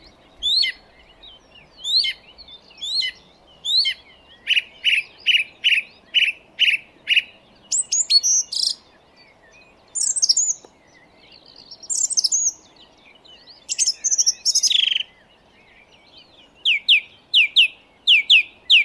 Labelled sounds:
Song Thrush (Turdus philomelos)
- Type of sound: song
- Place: Vouneuil-sous-Biard, Vienne, Nouvelle-Aquitaine, France
- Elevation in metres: 130
- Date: 2019-03-30 08:00
- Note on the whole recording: In a hedge, at the top of a tree. Same bird as XC478664